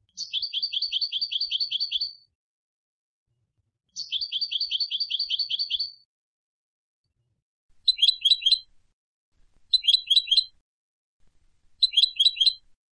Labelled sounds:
European Goldfinch (Carduelis carduelis)
- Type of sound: song